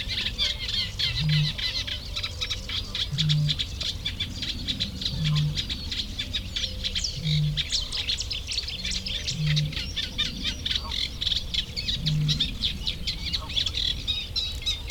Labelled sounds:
Eurasian Reed Warbler (Acrocephalus scirpaceus)
- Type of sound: song